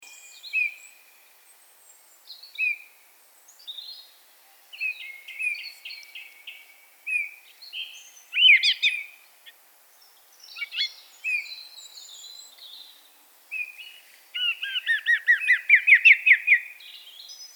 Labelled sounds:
Song Thrush (Turdus philomelos)
- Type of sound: song
- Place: Brumunddal, Langodden, Furnesfjorden, Norway
- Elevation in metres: 120
- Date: 2013-04-30 21:00